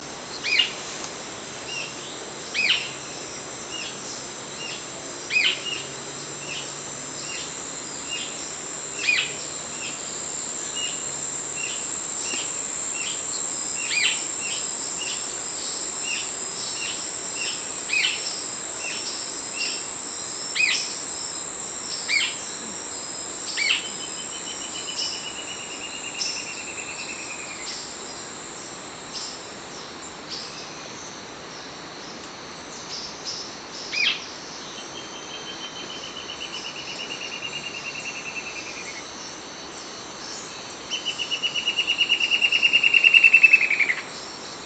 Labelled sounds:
White-browed Antbird (Myrmoborus leucophrys)
- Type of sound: call, song
- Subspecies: erythrophrys
- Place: Santa María, Boyacá, Colombia
- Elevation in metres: 800
- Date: 2016-06-22 17:00